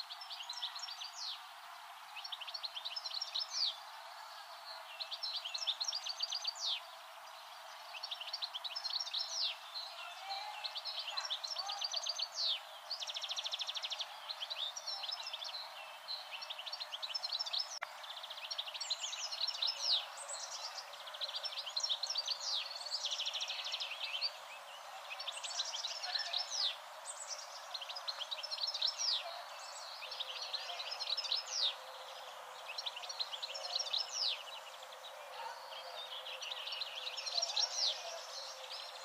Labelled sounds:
European Goldfinch (Carduelis carduelis)